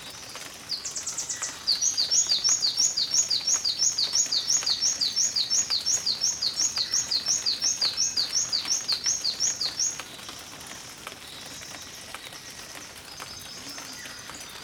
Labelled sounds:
White-browed Scrubwren (Sericornis frontalis)
- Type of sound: song